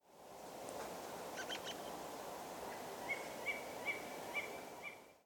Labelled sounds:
Ring Ouzel (Turdus torquatus)
- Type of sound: nocturnal flight call
- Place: Tarnos, Landes, Nouvelle-Aquitaine, France
- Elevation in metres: 40
- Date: 2020-04-01 22:15
- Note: like XC526242 Filters used : high pass filter : 1000 kHz - 12 dB, amplify : 10dB, fade in, fade out